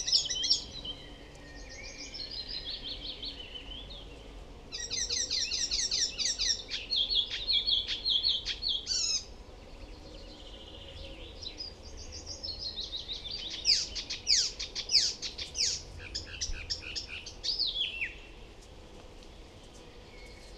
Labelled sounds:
Icterine Warbler (Hippolais icterina)
- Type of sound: song